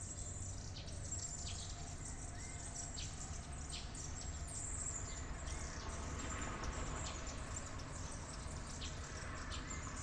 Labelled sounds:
Black-throated Bushtit (Aegithalos concinnus)
- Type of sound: call